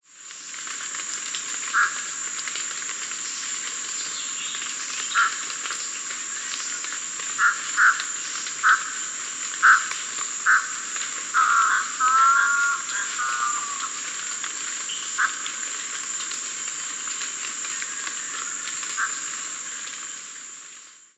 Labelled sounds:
Slender-billed Crow (Corvus enca)
- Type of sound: call
- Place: Danum Valley Field Centre, Danum Valley, Sabah, Borneo, Malaysia
- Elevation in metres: 160
- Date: 2013-12-29 16:57